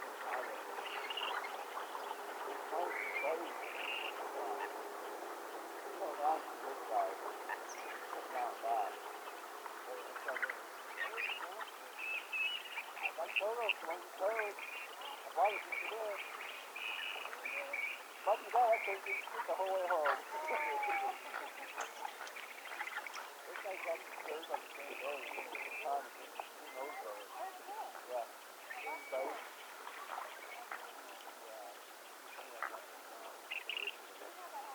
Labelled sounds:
Western Grebe (Aechmophorus occidentalis)
- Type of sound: song